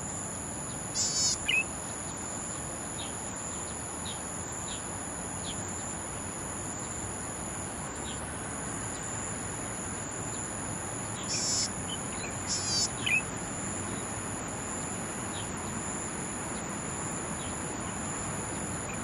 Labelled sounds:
Golden-headed Cisticola (Cisticola exilis)
- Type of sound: song